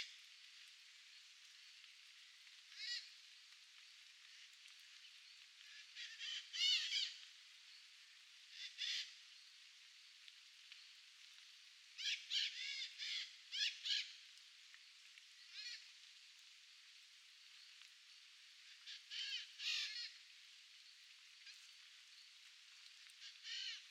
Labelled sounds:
Red-shouldered Macaw (Diopsittaca nobilis)